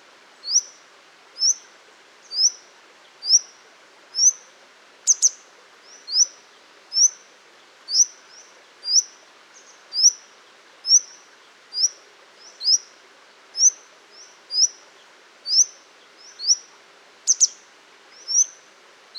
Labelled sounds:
Grey Wagtail (Motacilla cinerea)
- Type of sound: alarm call